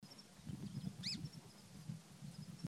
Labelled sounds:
White-browed Chat-Tyrant (Ochthoeca leucophrys)
- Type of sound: song
- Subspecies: dissors
- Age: adult
- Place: Sigsig (near Sígsig), Sigsig, Azuay, Ecuador
- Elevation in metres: 2400
- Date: 2019-11-06 15:00